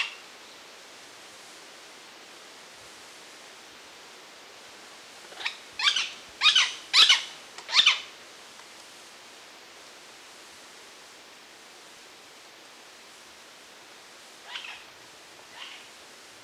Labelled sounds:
Ochre-backed Woodpecker (Celeus ochraceus)